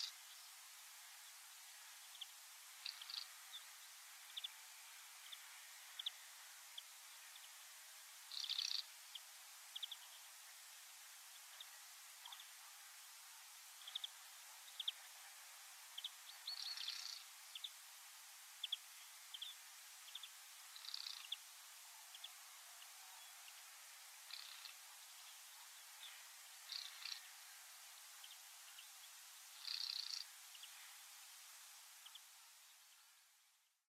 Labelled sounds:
Mistle Thrush (Turdus viscivorus)
- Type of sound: call